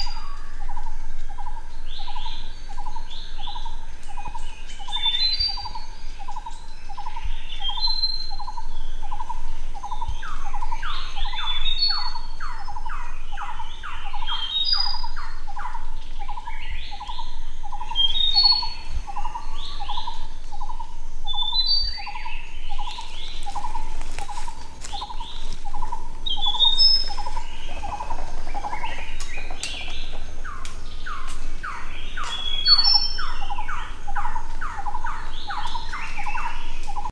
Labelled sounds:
Yellow-bellied Warbler (Abroscopus superciliaris)